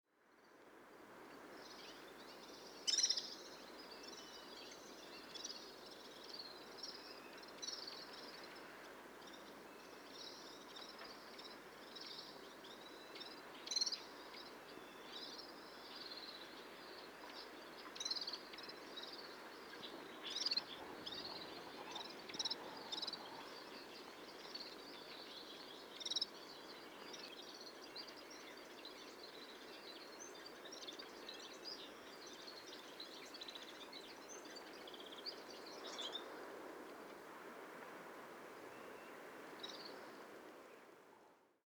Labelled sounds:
Red-fronted Serin (Serinus pusillus)
- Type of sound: call, song
- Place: Khar Turan National Park (near Biyārjomand), Shahrud, Semnan, Iran
- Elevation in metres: 1100
- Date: 2017-04-19 18:32